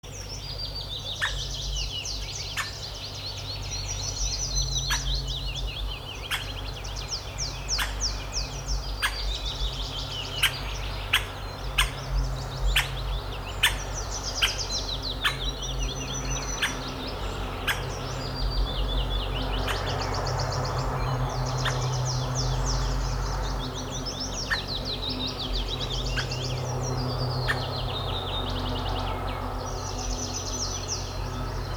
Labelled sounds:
White-backed Woodpecker (Dendrocopos leucotos)
- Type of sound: call
- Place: Laishevskiy rayon, Respublika Tatarstan, Russian Federation
- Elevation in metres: 130
- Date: 2016-05-02 05:30